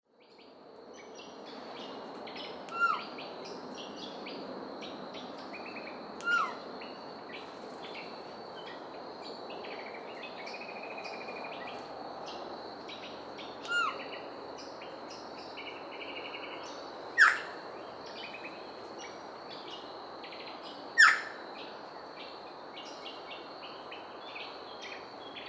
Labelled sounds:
Hornbill Friarbird (Philemon yorki)
- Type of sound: call
- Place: Cairns, Queensland, Australia
- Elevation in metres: 0
- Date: 2015-08-11 06:00